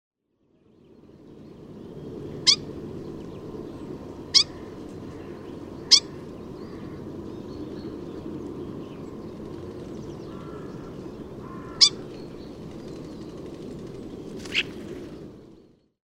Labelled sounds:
Common Starling (Sturnus vulgaris)
- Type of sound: flight call, song
- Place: Deidesheim (near Bad Dürkheim), Rhineland-Palatinate, Germany
- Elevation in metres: 190
- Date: 2013-03-28 10:30
- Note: Bird calling from perch close to nest hole on forest edge bordering extensive farmed vineyards. One of the first warm and sunny days in spring. Four single call notes. The last (fifth) call given when flying off. Equipment: Telinga Pro 7 Stereo Dat Mic, Sound Devices 702